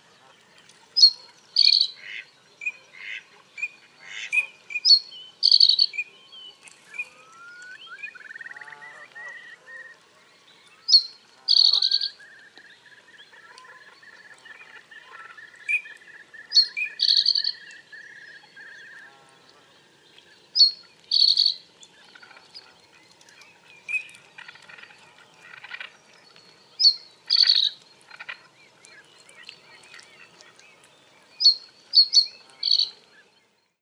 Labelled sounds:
Common Reed Bunting (Emberiza schoeniclus)
- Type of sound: song